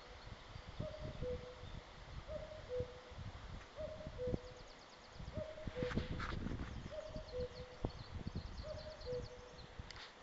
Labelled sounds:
Marsh Tit (Poecile palustris)
- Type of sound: song